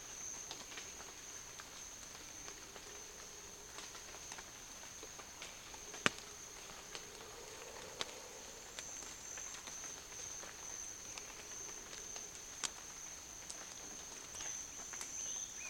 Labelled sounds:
Salvin's Curassow (Mitu salvini)
- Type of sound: call